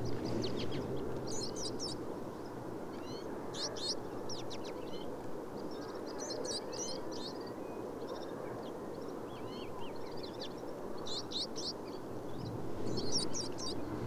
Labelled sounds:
Twite (Linaria flavirostris)
- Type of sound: song